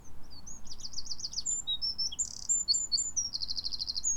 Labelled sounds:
Eurasian Wren (Troglodytes troglodytes)
- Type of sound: song
- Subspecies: troglodytes
- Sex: male
- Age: adult
- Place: Sully, Vale of Glamorgan, Wales, United Kingdom
- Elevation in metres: 0
- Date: 2017-06-29 11:30